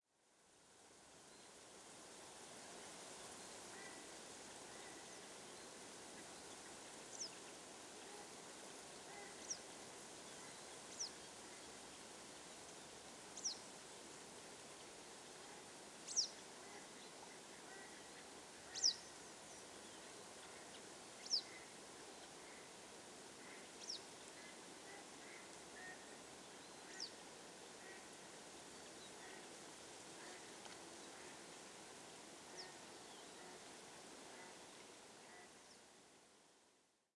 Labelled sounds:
Western Yellow Wagtail (Motacilla flava)
- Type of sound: call, flight call
- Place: Robertsfors Ö, Robertsfors Municipality, Västerbottens län, Sweden
- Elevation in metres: 0
- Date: 2023-08-23 09:00